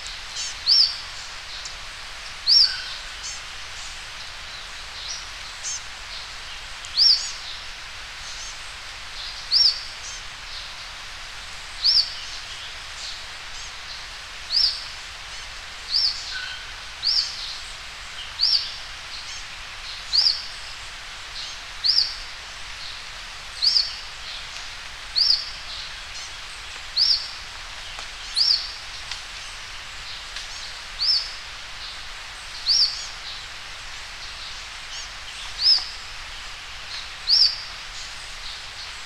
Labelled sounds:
Rough-legged Tyrannulet (Phyllomyias burmeisteri)